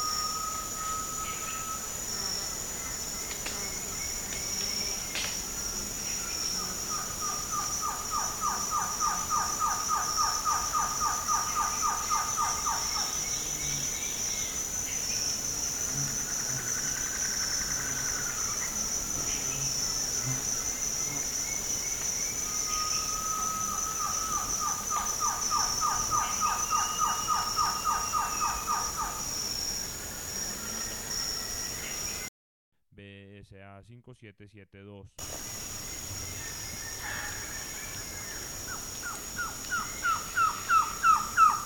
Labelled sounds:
Green-backed Trogon (Trogon viridis)